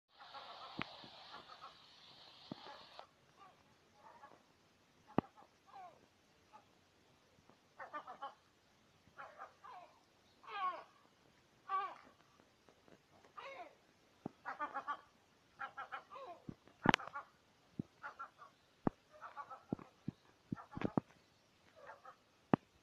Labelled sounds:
Great Black-backed Gull (Larus marinus)
- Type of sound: call, song
- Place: Saint-Quay-Portrieux, Côtes-d'Armor, Bretagne, France
- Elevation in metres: 40
- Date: 2017-07-05 18:20
- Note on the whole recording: Initialement un enregistrement mystère